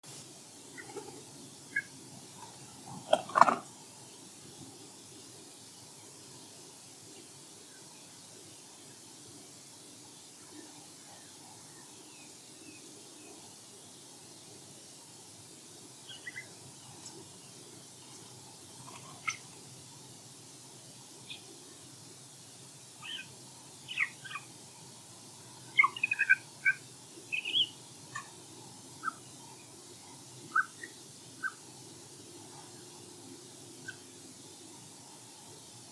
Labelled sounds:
Song Thrush (Turdus philomelos)
- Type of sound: alarm call
- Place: Augsburg, Siebenbrunn, wagu.wis, Germany
- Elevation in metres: 500
- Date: 2017-04-21 20:30